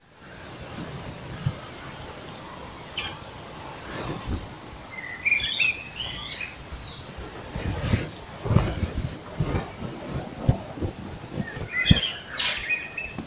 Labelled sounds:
Common Blackbird (Turdus merula)
- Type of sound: call, imitation, song
- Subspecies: merula
- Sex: male
- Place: Faulconbridge, Blue Mountains City Council, New South Wales, Australia
- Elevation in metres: 480
- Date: 2018-11-11 18:49
- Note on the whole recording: • aust. king parrot / Alisterus scapularis 0:29 • Strepera graculina calls overlap with the subject at 0:35 It is mimicking other birds (rather than being authentic) e.g. the crimson rosella / Platycercus elegans at 0:44 and 0:54 (you can tell because it is not a perfectly reproduced mimic and continues into its natural song), Strepera graculina at 0:49 and 0:51. Whereas I think the calls at the timestamps in the bullet points are authentic. I have seen both a juvenile male (light grey) and adult male (black) both with orange beaks